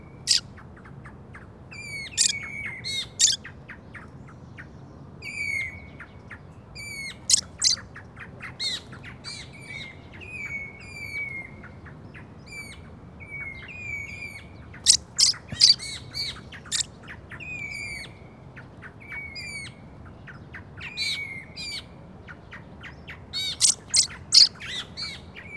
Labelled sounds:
Rufous-backed Thrush (Turdus rufopalliatus)
- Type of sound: Fledgling, alarm call
- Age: nestling
- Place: Universidad Michoacana university campus, Morelia, Mexico
- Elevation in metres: 1900
- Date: 2012-06-19 11:30
- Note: Urban park. Fledgling calls while in hand. The parents can be heard in the background and are the same birds as in recording XC181084